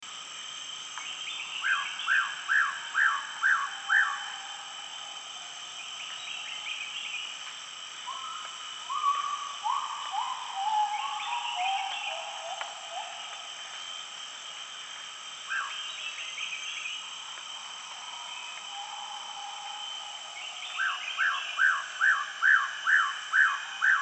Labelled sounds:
Greater Racket-tailed Drongo (Dicrurus paradiseus)
- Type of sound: song
- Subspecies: platurus
- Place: Johor, Panti Forest Reserve, Bunker Trail, c.1km, Malaysia
- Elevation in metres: 30
- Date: 2013-03-23 05:58
- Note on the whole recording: High tree top